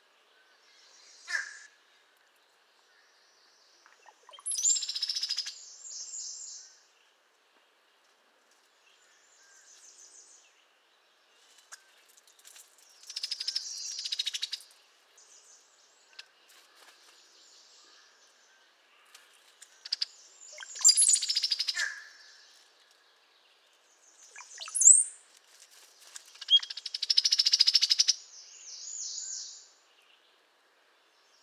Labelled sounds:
Brown-headed Cowbird (Molothrus ater)